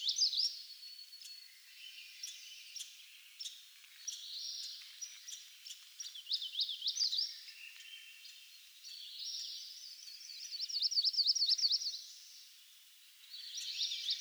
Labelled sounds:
Magnolia Warbler (Setophaga magnolia)
- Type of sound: song